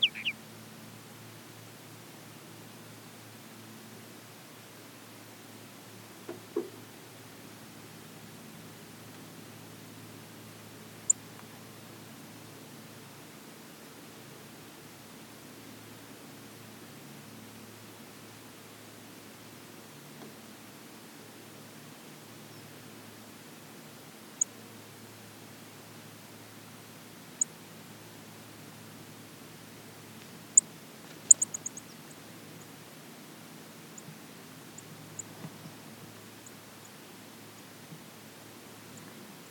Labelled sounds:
Bell's Sparrow (Artemisiospiza belli)